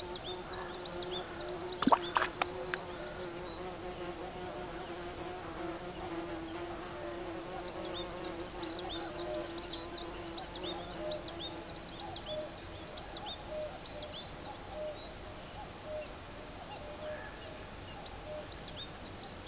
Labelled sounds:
Common Chiffchaff (Phylloscopus collybita)